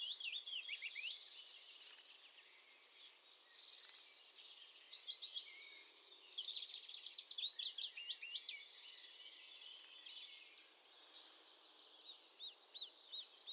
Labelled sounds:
Willow Warbler (Phylloscopus trochilus)
- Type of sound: alarm call, high whistle
- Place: Ville-d'Avray, Hauts-de-Seine, Île-de-France, France
- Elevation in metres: 130
- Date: 2020-04-23 07:00